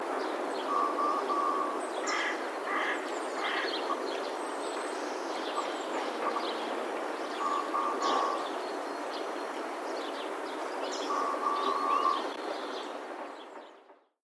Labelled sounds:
Common Merganser (Mergus merganser)
- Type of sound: call
- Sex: male
- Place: Muri bei Bern, Bern, Bern, Switzerland
- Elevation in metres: 500
- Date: 2016-02-09 10:00